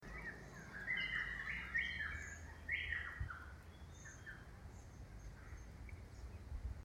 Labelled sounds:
Varied Honeyeater (Gavicalis versicolor)
- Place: Portland Roads, Queensland, Australia
- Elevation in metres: 10
- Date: 2022-09-21 12:20
- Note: A bird calling from trees behind the mangroves